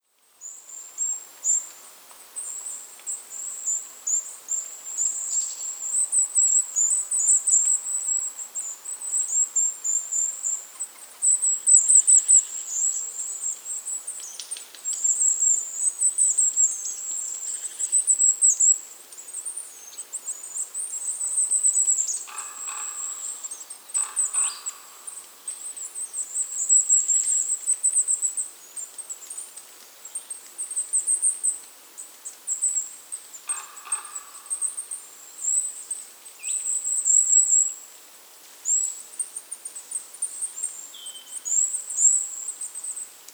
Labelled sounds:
Goldcrest (Regulus regulus)
- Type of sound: call, subsong
- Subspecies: regulus
- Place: Aardla, Kastre Rural Municipality, Tartu maakond, Estonia
- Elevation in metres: 80
- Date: 2020-08-09 07:00